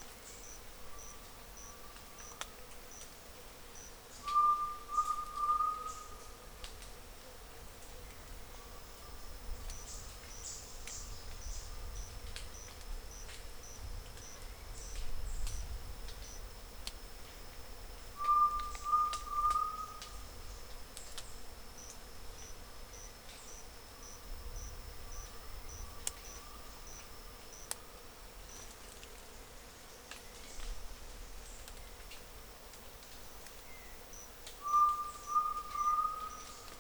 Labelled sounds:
Undulated Tinamou (Crypturellus undulatus)
- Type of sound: song